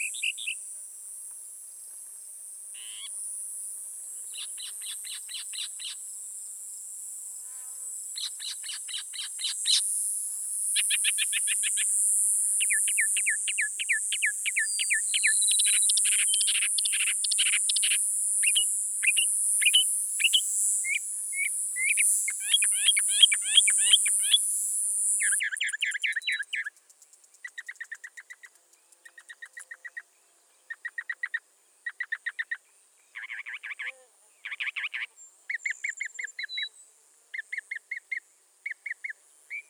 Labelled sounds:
Northern Mockingbird (Mimus polyglottos)
- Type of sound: song